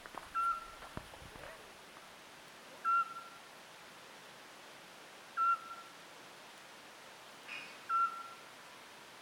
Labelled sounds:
Eurasian Scops Owl (Otus scops)
- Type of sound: song
- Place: Arrondissement d'Arles (near Saint-Martin-de-Crau), Bouches-du-Rhône, Provence-Alpes-Côte d'Azur, France
- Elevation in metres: 10
- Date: 2021-05-13 22:30